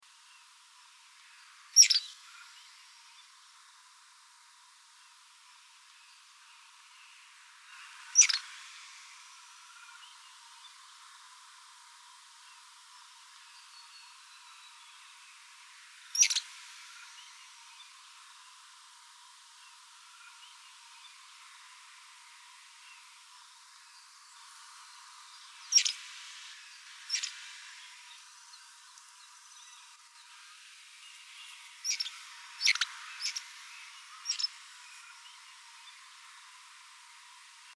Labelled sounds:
Velvety Black Tyrant (Knipolegus nigerrimus)
- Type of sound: call
- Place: São Bento do Sapucaí, São Paulo, Brazil
- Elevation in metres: 1600
- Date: 2014-01-26 17:30
- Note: A small flock of some male and females in small flights